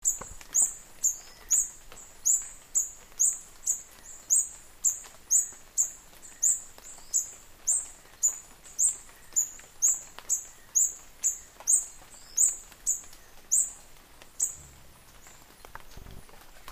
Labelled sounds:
Tawny-bellied Hermit (Phaethornis syrmatophorus)
- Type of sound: song
- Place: ECOAN Lodge, Abra Patricia, San Martin, Peru
- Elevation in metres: 1900
- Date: 2008-05-17 11:30
- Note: lekking male